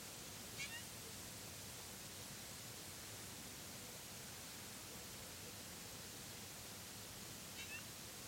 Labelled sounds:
Trumpeter Finch (Bucanetes githagineus)
- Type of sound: call, flight call, nocturnal flight call
- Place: Province de Boulemane, Fès-Meknès, Morocco
- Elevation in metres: 950
- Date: 2020-05-07 00:55